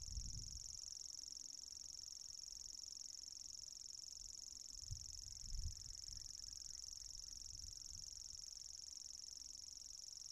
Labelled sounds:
Common Grasshopper Warbler (Locustella naevia)
- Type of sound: song